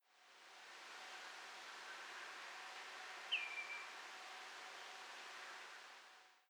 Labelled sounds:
Common Redshank (Tringa totanus)
- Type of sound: nocturnal flight call
- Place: Middelfart, Denmark
- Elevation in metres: 10
- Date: 2020-04-30 22:57